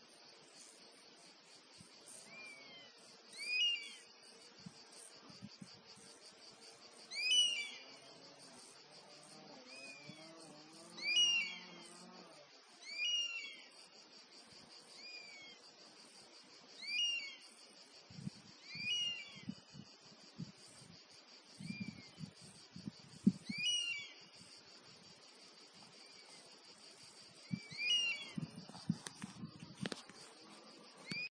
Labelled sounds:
European Honey Buzzard (Pernis apivorus)
- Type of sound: flight call